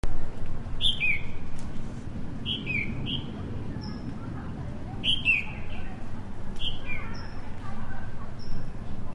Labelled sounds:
Red-whiskered Bulbul (Pycnonotus jocosus)
- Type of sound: call
- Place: Huntington Library and Botanical Gardens, Los Angeles Cty., California, United States
- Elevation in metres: 200
- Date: 2012-06-29 12:50